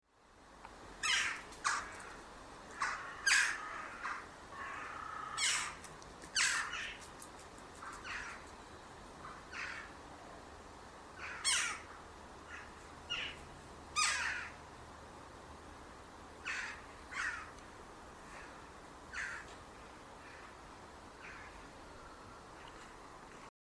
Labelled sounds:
Western Jackdaw (Coloeus monedula)
- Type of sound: call
- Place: Dommeilplantsoen, near Genneper Parken, Eindhoven, Noord-Brabant, Netherlands
- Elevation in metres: 20
- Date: 2020-07-10 09:19